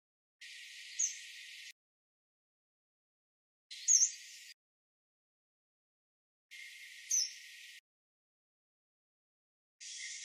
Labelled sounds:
Yellow-browed Warbler (Phylloscopus inornatus)
- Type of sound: call
- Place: parque celestino mutis, sevilla, andalucía, Spain
- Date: 2015-10-27
- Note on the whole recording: Las primeras noticias de la presencia del ejemplar en este lugar se empezaron a divulgar cuando un aficionado a la ornitología lo descubrió el día 21 de octubre. Desde entonces su comportamiento ha sido muy sedentario y predecible, lo que ha propiciado que lo hayan visto y fotografiado con éxito gran cantidad de ornitólogos que viven en esta ciudad. En la parte sur del parque hay dos Lagerstroemia Indica que estaban infestados de pulgones que comían los mosquiteros de la zona, bien sea invernantes o aves de paso que paraban a repostar fuerzas. Desde que llegó el Phylloscopus Inornatus se acopló a estos grupos laxos de mosquiteros que visitaban los árboles y a veces se reunían en número hasta de veinte, entre los cuales estaba él. El resto de especies de Phylloscopus que visitaban este comedero no se pudo determinar, pero los que normalmente se dejan ver por aquí en esta época son Ph.Ibericus, Ph.Collybita y Ph.Trochilus. El mosquitero bilistado visitaba los árboles de Júpiter recurrentemente, ausentándose de vez en cuando en períodos de diez a treinta minutos. En estos momentos de descanso no se sabe dónde iba, pero se presume quedescansaba en unos grandes árboles humbríos hacia los que se le veía volar en estos ratos de ausencia. Hoy, día 30 de octubre he vuelto a acudir al lugar sin encontrarlo, puede ser que ya fuera tarde y ya se hubiera retirado a descansar o bien que presintiendo un temporal que llega en los próximos días y habiendo repuesto fuerzas, se haya marchado. El caso es que había muy pocos mosquiteros y normalmente se les ve en más número, seguramente siguieron su viaje y la zona ha quedado vacía de ejemplares de paso. Al parecer normalmente el Phylloscopus Inornatus cría en la taiga siberiana e inverna en el sudeste asiático, pero hay cierto contingente que atraviesa el sur de Europa y acaba en las islas macaronésicas. parte de las grabaciones fueron hechas colgando la grabadora de una de las ramas del árbol con una pinza. El pájaro era bastante silencioso y hubo que dejar la grabadora durante horas para obtener este material. Un pequeño parque urbano con muchas plantas hornamentales provistas de carteles, mayhormente árboles pero también algunos arbustos